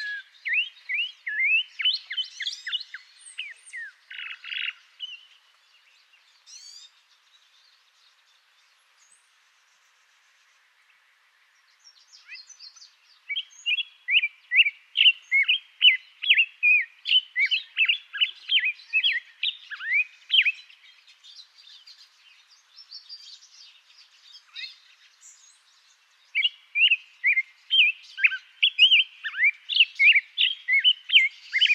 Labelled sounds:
Black-headed Grosbeak (Pheucticus melanocephalus)